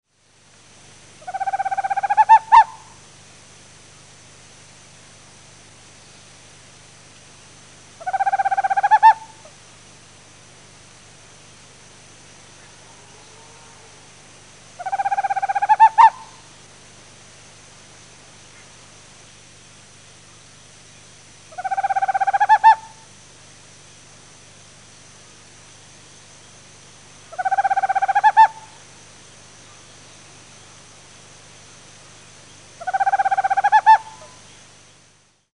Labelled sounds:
Tropical Screech Owl (Megascops choliba)
- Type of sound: song
- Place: El Relincho, Ecilda Paulier, San Jose, Uruguay
- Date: 2004-01-20